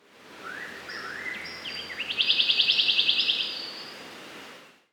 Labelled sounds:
Rufous Whistler (Pachycephala rufiventris)
- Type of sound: song
- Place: Koah, Queensland, Australia
- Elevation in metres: 420
- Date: 2013-11-06 07:00
- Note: trill part of song